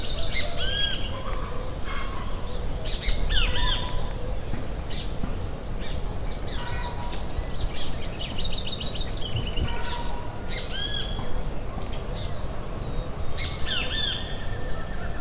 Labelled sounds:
Great Kiskadee (Pitangus sulphuratus)
- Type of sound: song
- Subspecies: caucensis
- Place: Anapoima, Cundinamarca, Colombia
- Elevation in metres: 700
- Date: 2017-11-12 07:27